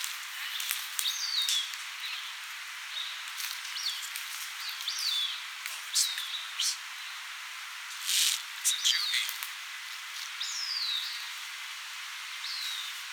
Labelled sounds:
Cooper's Hawk (Accipiter cooperii)
- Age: juvenile
- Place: Fort Collins, Larimer County, Colorado, United States
- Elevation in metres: 1500
- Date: 2017-07-13 18:55